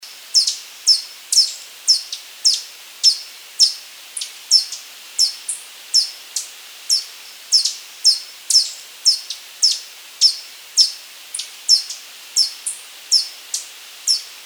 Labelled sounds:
Scale-throated Hermit (Phaethornis eurynome)
- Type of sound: lekking
- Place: Mury, RJ, Brazil
- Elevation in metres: 1100
- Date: 2005-04-22 07:30